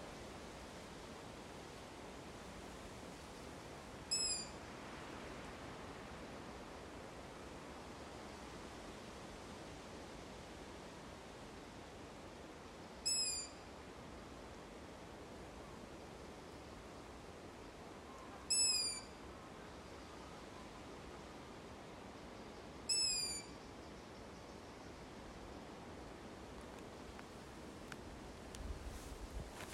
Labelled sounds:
Long-eared Owl (Asio otus)
- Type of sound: begging call